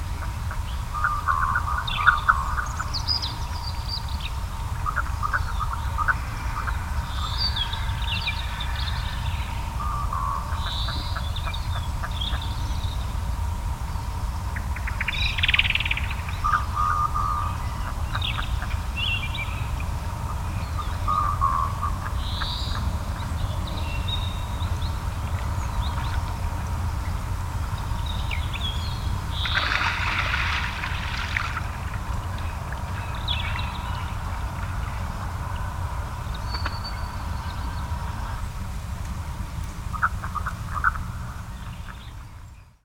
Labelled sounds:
Common Merganser (Mergus merganser)
- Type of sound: song